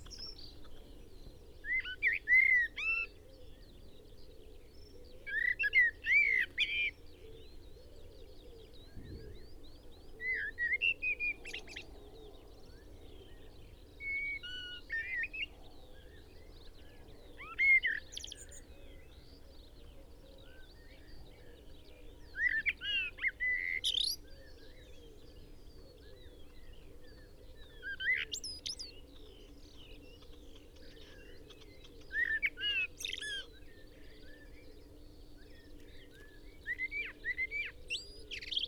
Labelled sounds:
Common Blackbird (Turdus merula)
- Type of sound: alarm call, call, song
- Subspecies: merula
- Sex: male
- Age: adult
- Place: Ryedale District (near Helperthorpe), North Yorkshire, England, United Kingdom
- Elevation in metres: 80
- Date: 2022-03-20 08:00